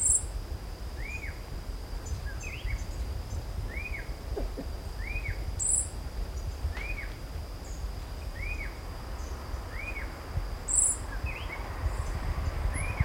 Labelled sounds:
Yellow-whiskered Bush Tanager (Chlorospingus parvirostris)
- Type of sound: call